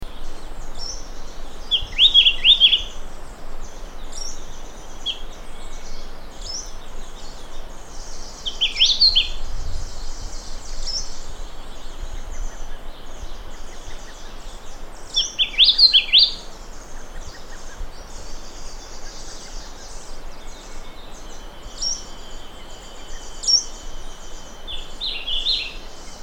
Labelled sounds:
Bianchi's Warbler (Phylloscopus valentini)
- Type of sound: call, song
- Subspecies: valentini
- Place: Tang Jia He Nature Reserve, Sichuan, China
- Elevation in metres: 2000
- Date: 2012-06-18 16:00
- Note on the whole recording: The simples song with lack of trills is characteristic of this species, and the diagnostic quiet whistled 'tiu' can be heard in a few places on this cut. There is one such call after the first song phrase at about 5s into the cut